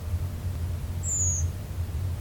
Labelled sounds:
Redwing (Turdus iliacus)
- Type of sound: Nocturnal flight call, flight call
- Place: Châlons-en-Champagne, Marne, Grand Est, France
- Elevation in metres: 90
- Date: 2018-11-06 01:30